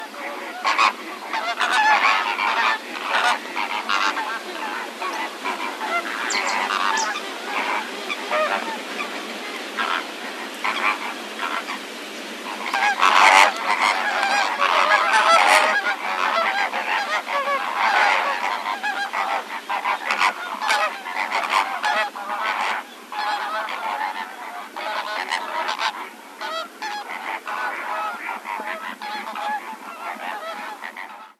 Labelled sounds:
Greater Flamingo (Phoenicopterus roseus)
- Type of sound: call, flight call
- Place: La Puebla del Río, Sevilla, Andalucía, Spain
- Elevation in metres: 20
- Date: 2016-02-04 18:00
- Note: Recorded in a big, shallow lake, with plenty of shore vegetation. It was a group of flamingos flying from the lake to a nearby marsh where they continue feeding